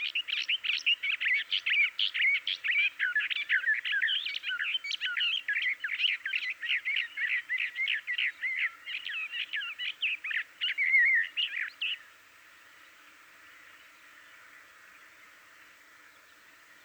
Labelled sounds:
Bendire's Thrasher (Toxostoma bendirei)
- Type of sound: song